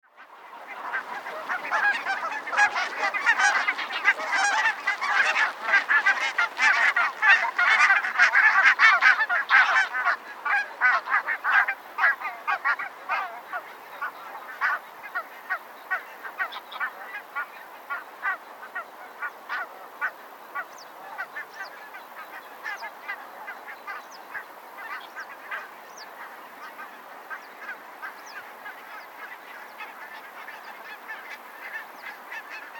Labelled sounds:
Barnacle Goose (Branta leucopsis)
- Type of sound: flight call
- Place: Saltfjärden, Kirkkonummi, Uusimaa, Finland
- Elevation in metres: 10
- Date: 2015-09-05 15:47